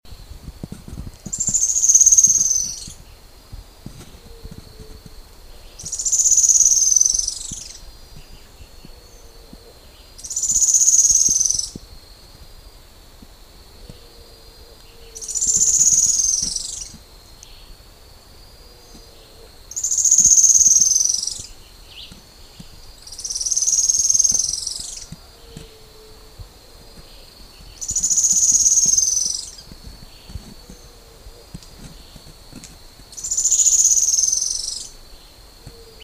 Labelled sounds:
Olive Spinetail (Cranioleuca obsoleta)
- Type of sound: song
- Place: Estancia Virocay, Virasoro, Corrientes, Argentina
- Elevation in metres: 120
- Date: 2014-09-14 10:00